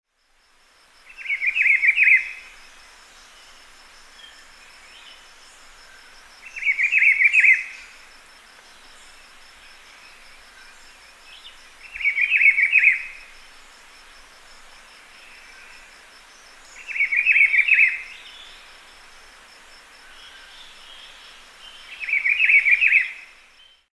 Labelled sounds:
Rufous-browed Peppershrike (Cyclarhis gujanensis)
- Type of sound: canto
- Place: RPPN Serra Bonita, Brazil
- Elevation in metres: 865
- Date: 2019-09-02 10:40